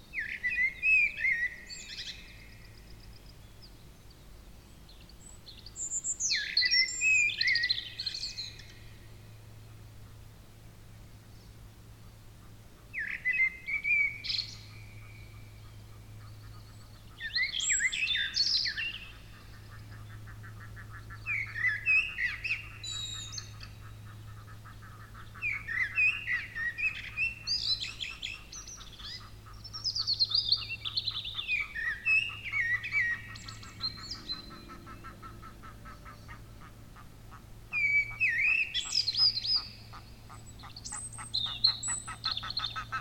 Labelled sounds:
Red-throated Loon (Gavia stellata)
- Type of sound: flight call
- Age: adult
- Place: Hällögern; Västerbotten, Sweden
- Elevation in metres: 0
- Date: 2023-07-15 02:00
- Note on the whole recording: Adult flying out to sea to feed